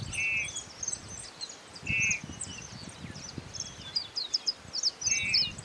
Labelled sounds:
Suiriri Flycatcher (Suiriri suiriri)
- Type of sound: call
- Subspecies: suiriri
- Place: Parque Estadual do Esphinillo Barra do Quaraí, Brazil
- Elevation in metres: 70
- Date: 2021-11-03 9:03